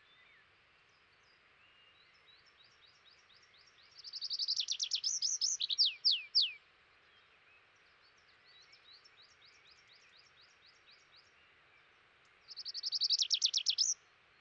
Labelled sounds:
Tree Pipit (Anthus trivialis)
- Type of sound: song